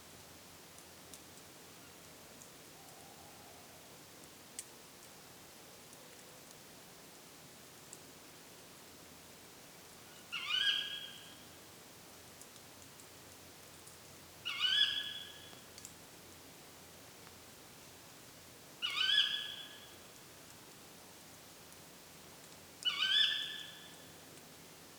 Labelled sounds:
Tawny Owl (Strix aluco)
- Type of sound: call